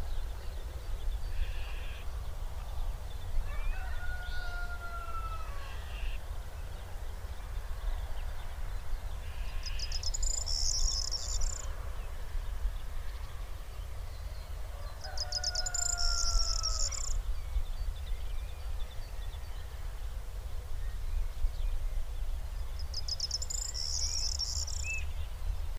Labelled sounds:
Corn Bunting (Emberiza calandra)
- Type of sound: song